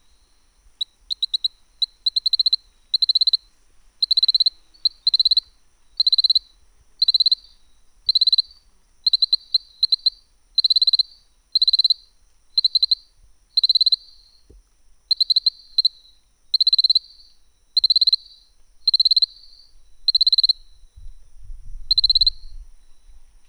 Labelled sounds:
Pseudopaludicola canga
- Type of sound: advertisement call
- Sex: male
- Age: adult
- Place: Canaã dos Carajás, State of Pará, Brazil
- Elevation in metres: 700
- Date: 2024-02-20 16:30